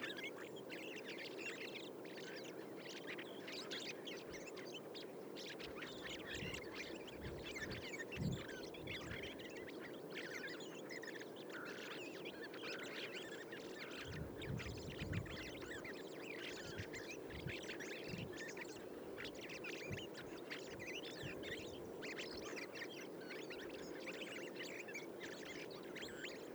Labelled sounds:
Fieldfare (Turdus pilaris)